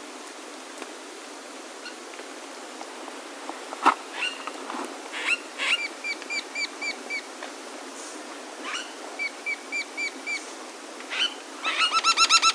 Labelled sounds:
Northern Mountain Cacique (Cacicus leucoramphus)
- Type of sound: call